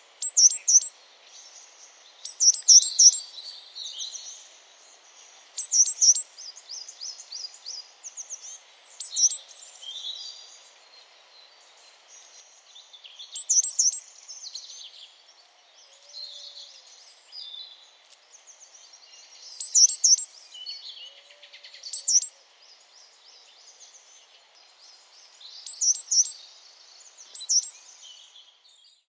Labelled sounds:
Great Tit (Parus major)
- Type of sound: call